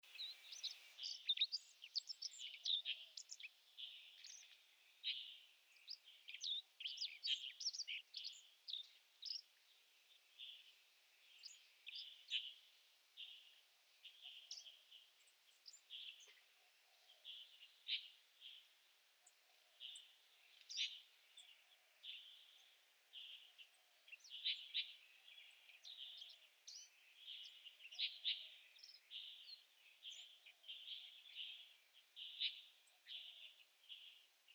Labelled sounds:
Black-faced Bunting (Emberiza spodocephala)
- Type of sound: subsong
- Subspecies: personata
- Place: Outer Ring Forest Belt, Minhang, Shanghai, China
- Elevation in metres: 10
- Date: 2023-04-09 07:22